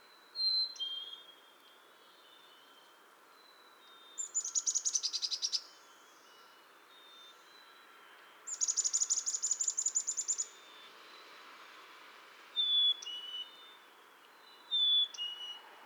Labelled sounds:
Black-capped Chickadee (Poecile atricapillus)
- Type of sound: song